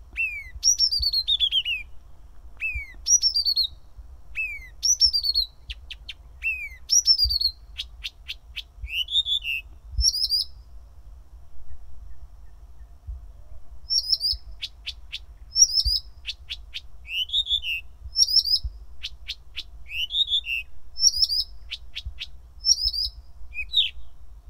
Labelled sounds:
Blyth's Reed Warbler (Acrocephalus dumetorum)